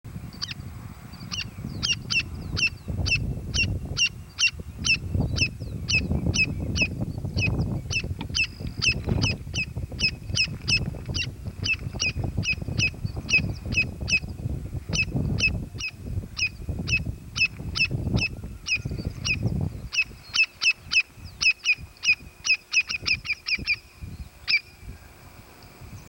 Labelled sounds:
Campo Flicker (Colaptes campestris)
- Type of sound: song
- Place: Dunas, área de proteção ambiental, Las Acácias - Pelotas, Rio Grande do Sul, Brazil
- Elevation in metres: 0
- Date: 2007-12-02 07:40